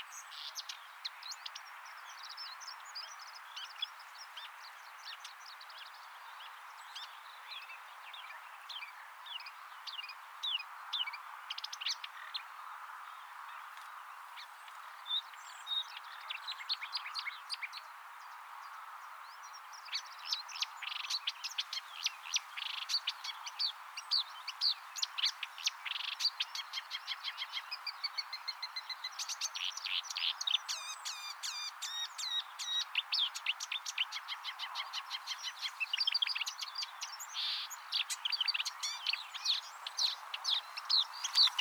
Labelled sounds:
Marsh Warbler (Acrocephalus palustris)